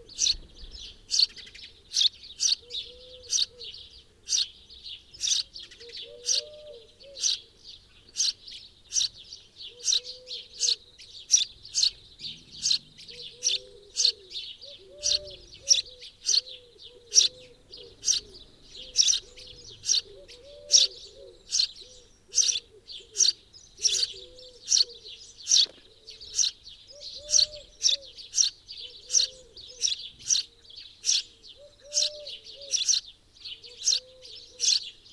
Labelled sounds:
Eurasian Tree Sparrow (Passer montanus)
- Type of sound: call